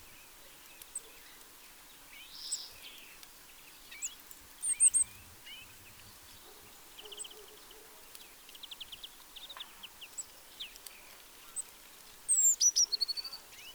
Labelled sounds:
Eurasian Blue Tit (Cyanistes caeruleus)
- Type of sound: song